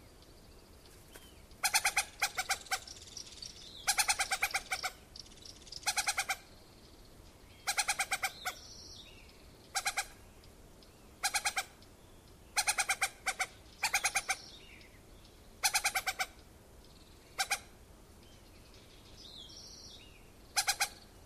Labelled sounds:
Chestnut-throated Huet-huet (Pteroptochos castaneus)
- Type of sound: call